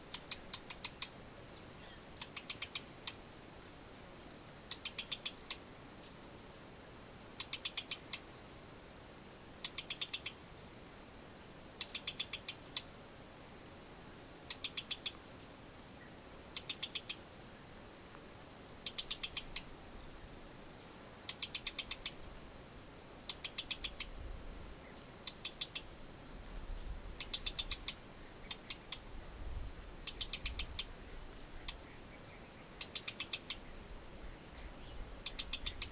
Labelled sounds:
White-bellied Redstart (Luscinia phaenicuroides)
- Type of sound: call
- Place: Chom Thong, Chiang Mai, Thailand
- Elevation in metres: 1600
- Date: 2013-11-27 12:00